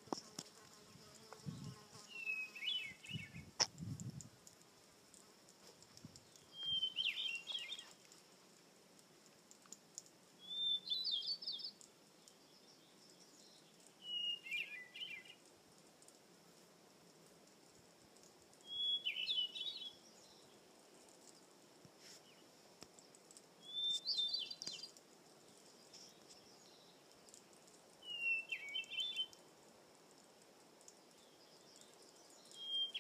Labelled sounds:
Hermit Thrush (Catharus guttatus)
- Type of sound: song